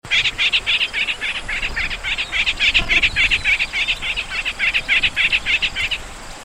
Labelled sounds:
Hartlaub's Babbler (Turdoides hartlaubii)
- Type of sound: call
- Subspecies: hartlaubii
- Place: Mahango Game Park, Namibia
- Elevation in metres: 1000
- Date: 2009-11-20 14:00